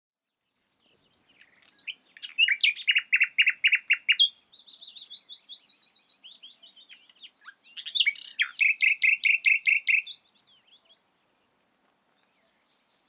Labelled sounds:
Common Nightingale (Luscinia megarhynchos)
- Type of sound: song
- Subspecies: megarhynchos
- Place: De Nederlanden, Texel, Netherlands
- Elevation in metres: 0
- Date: 2014-05-18 8:00